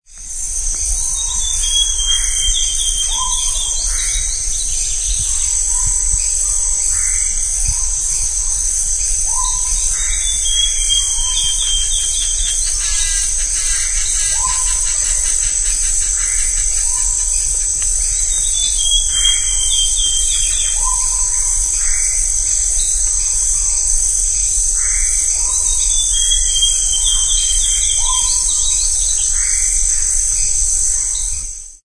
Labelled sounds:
Indigotykknebb (Cyanocompsa cyanoides)
- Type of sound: song
- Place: Pantiacolla Lodge, Manu, Madre de Dios, Peru
- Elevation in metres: 450
- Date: 2010-10-05 15:40